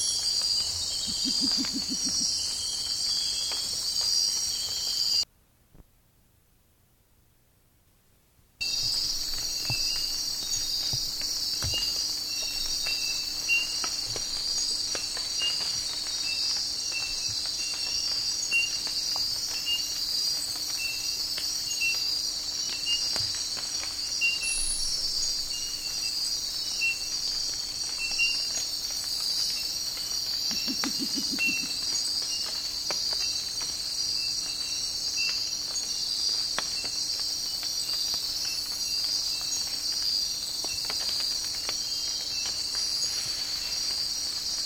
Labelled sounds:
Spectacled Owl (Pulsatrix perspicillata)